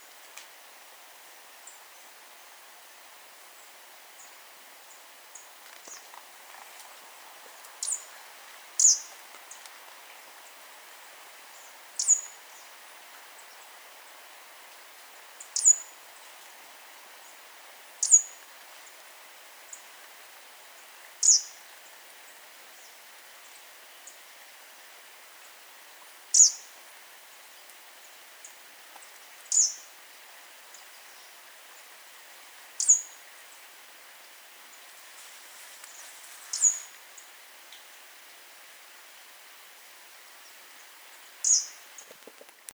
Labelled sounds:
Red Warbler (Cardellina rubra)
- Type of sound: call